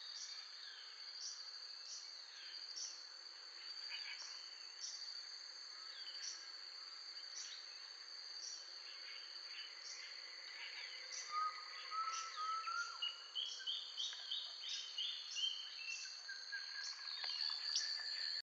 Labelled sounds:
Olivaceous Woodcreeper (Sittasomus griseicapillus)
- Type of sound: dawn song